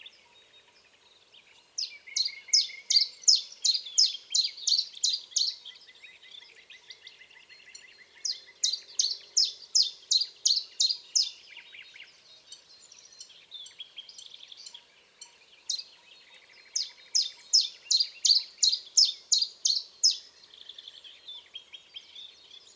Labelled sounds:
Common Chiffchaff (Phylloscopus collybita)
- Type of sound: song